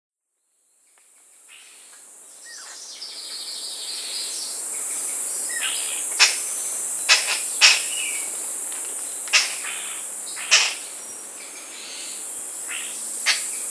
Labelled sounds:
White-throated Mountain Babbler (Turdoides gilberti)
- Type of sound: call
- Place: Bechere, Obanliku, Cross River, Nigeria
- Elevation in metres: 1600
- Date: 2019-11-07 09:30
- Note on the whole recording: Foraging group of 6-7 individuals. High Pass Filter (300Hz/24dB)